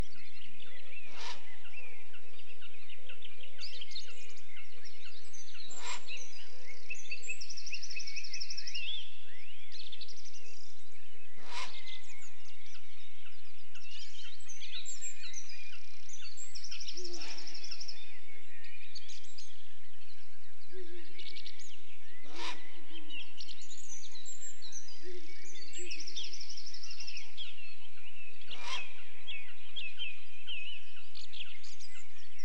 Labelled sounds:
Ural Owl (Strix uralensis)
- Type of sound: call, duet, song
- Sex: female, male
- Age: adult
- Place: Östhammar Municipality, Uppsala län, Sweden
- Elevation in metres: 15
- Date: 2021-04-17 04:30
- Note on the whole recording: En hona lockade och ibland två hanar spelade. Mycket aktivitet hela natten. Hela natten inspelad med Song Meter Mini